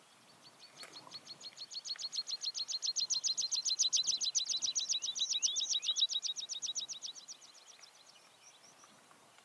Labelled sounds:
Water Pipit (Anthus spinoletta)
- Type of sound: song
- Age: adult
- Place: Śnieżnik (mountain peak), Kłodzko County, Lower Silesian Voivodeship, Poland
- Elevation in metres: 1400
- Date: 2023-06-05 07:00
- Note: alpine zone, flight song, such as XC839848